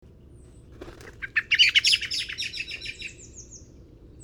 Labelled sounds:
Common Blackbird (Turdus merula)
- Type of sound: alarm call
- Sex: male
- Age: adult
- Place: Opoul-Périllos, Pyrénées-Orientales, Languedoc-Roussillon, France
- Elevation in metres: 300
- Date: 2020-03-05 11:00